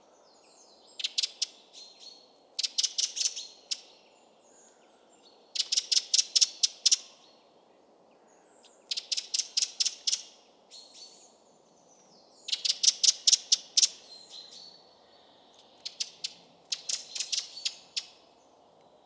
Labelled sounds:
Redwing (Turdus iliacus)
- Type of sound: alarm call
- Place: Stora Tuvan, Umeå, Västerbottens län, Sweden
- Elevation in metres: 0
- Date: 2017-05-18 06:30